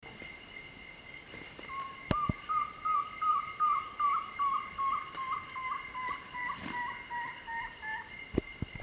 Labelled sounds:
Red-billed Dwarf Hornbill (Lophoceros camurus)
- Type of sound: call
- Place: Odumase Abrafo, Twifo, Central, Ghana
- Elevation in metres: 180
- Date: 2015-12-02 09:00